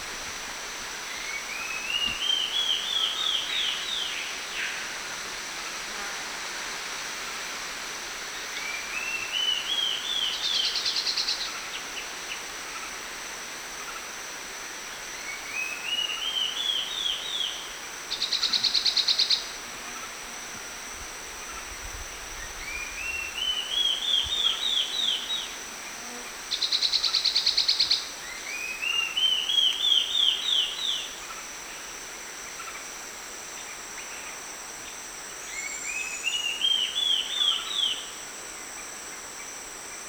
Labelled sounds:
Olivaceous Woodcreeper (Sittasomus griseicapillus)
- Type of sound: song
- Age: adult
- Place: Extrema, Bolivia
- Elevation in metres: 260
- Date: 2022-12-17 11:34